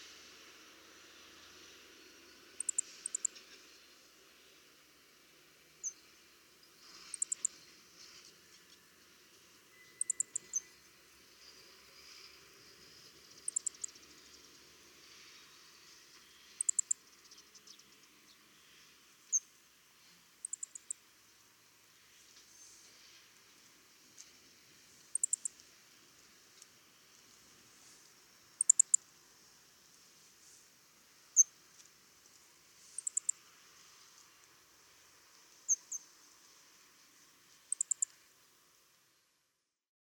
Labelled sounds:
Meadow Bunting (Emberiza cioides)